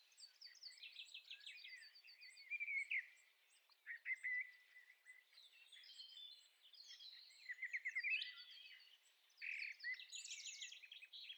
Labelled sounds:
Mistle Thrush (Turdus viscivorus)
- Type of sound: song